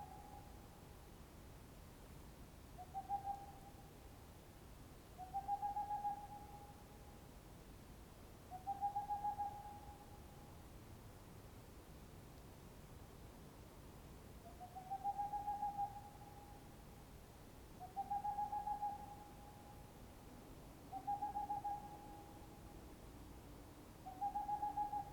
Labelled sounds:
Boreal Owl (Aegolius funereus)
- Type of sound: song